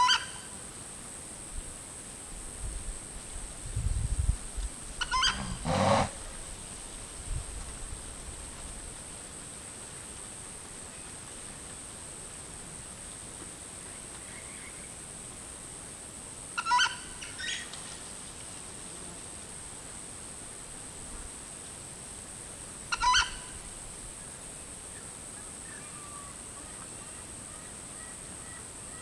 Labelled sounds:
Northern Screamer (Chauna chavaria)
- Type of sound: call